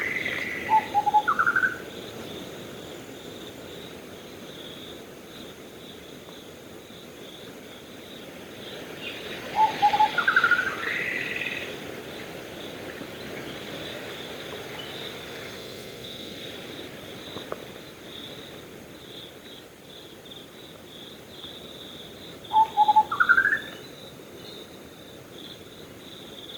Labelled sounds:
Indian Scimitar Babbler (Pomatorhinus horsfieldii)